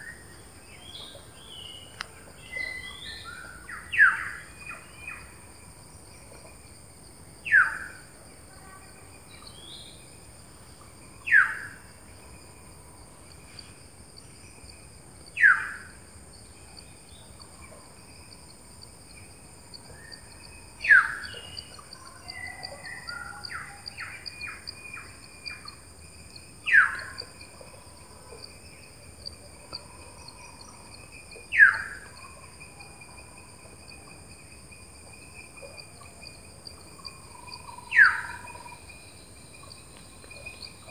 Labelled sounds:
Black-hooded Oriole (Oriolus xanthornus)
- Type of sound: call